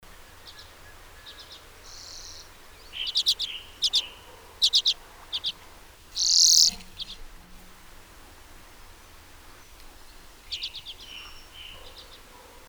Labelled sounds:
Lesser Redpoll (Acanthis cabaret)
- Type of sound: flight call, song
- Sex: male
- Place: Karkonosze National Park (near Szklarska Poreba), jeleniogórski, Dolnoslaskie, Poland
- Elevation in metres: 1200
- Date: 2013-05-04 9:30
- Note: Song in the mating flight above semicolony